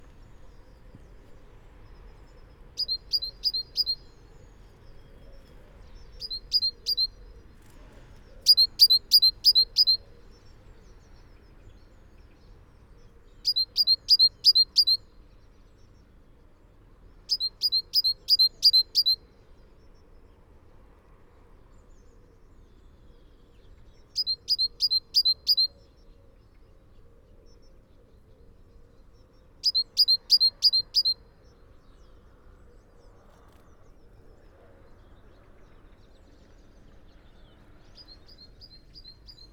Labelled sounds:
Great Tit (Parus major)
- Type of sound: call
- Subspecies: newtoni
- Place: Ryedale District (near Helperthorpe), North Yorkshire, England, United Kingdom
- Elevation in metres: 80
- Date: 2019-02-06 07:48